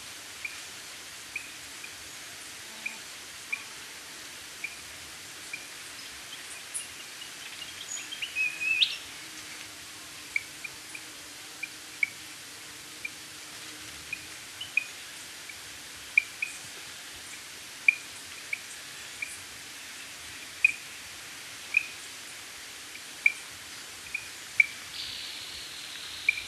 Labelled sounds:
Fire-eyed Diucon (Pyrope pyrope)